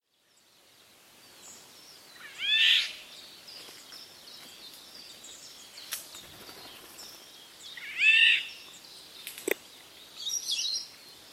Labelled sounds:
Eurasian Golden Oriole (Oriolus oriolus)
- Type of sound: alarm call, call
- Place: Järveküla, Tarvastu Parish, Viljandi County, Estonia
- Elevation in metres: 50
- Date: 2018-08-01 06:30